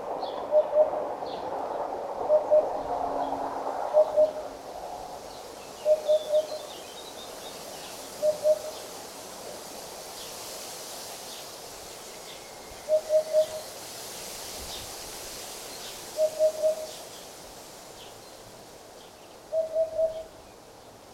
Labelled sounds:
Eurasian Hoopoe (Upupa epops)
- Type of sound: song